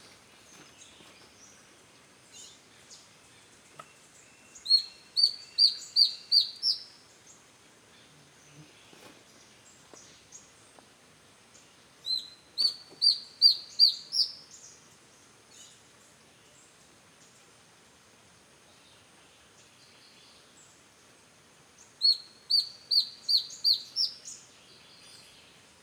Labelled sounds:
Magdalena Antbird (Sipia palliata)
- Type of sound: song
- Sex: male
- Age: adult
- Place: El Aburrido, Bucaramanga, Santander, Colombia
- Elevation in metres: 1300
- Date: 2023-12-04 11:00